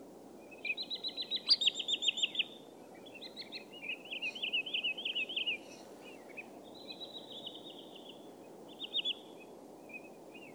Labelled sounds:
Wood Sandpiper (Tringa glareola)
- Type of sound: flight call, song
- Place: Brånsjön, Vännäs, Västerbotten County, Sweden
- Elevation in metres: 70
- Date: 2017-05-06 19:30